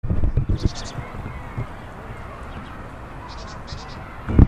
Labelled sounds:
Great Tit (Parus major)
- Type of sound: call
- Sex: male
- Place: parque amate, sevilla, andalucía, Spain
- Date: 2014-03-04
- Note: This is one of the songs of this male. I recorded various type calls and songs of this bird. 6 part of 7. Urban park with much great trees but only a bit of bushes. Urban noise in background. Conseguí grabar varios cantos y llamadas de este macho. 6 parte de 7. Parque urbano con muchos y grandes árboles pero pocos arbustos. Ruido urbano de fondo